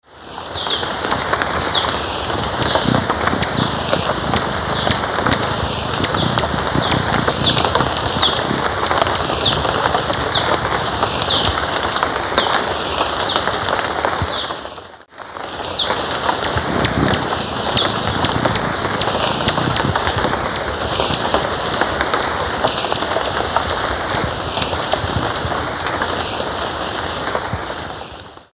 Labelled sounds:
Black-throated Brilliant (Heliodoxa schreibersii)
- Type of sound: call, wing hum, agitated calls
- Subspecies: schreibersii
- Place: Morona-Santiago: e-slope Cord. de Cutucú: Uuntsuants, Ecuador
- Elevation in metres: 1000
- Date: 2002-01-27 9:15